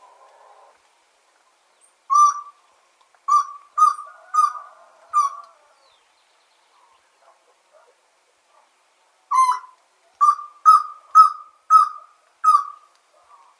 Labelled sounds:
Pale-billed Antpitta (Grallaria carrikeri)
- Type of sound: song